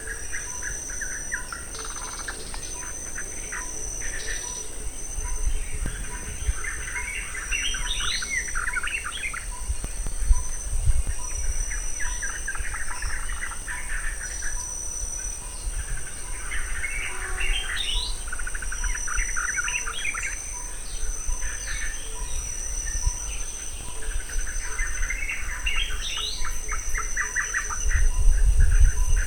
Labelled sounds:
Western Nicator (Nicator chloris)
- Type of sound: song